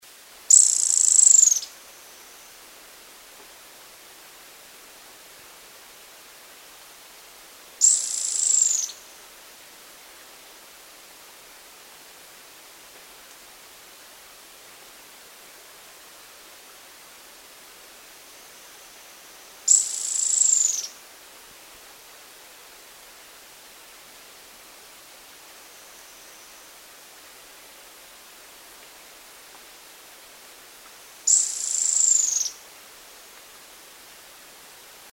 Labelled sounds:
Spotted Barbtail (Premnoplex brunnescens)
- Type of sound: song
- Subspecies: brunnescens
- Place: Tandayapa Bird Lodge, Tandayapa Valley, Pichincha, Ecuador
- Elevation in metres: 1820
- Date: 2001-07-11 18:15
- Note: Song at dusk